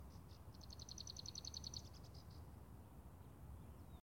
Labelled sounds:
Karoo Prinia (Prinia maculosa)
- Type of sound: call, song
- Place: Cavalli Wine and Stud Farm, Western Cape, South Africa
- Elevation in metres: 130
- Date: 2016-01-27 09:00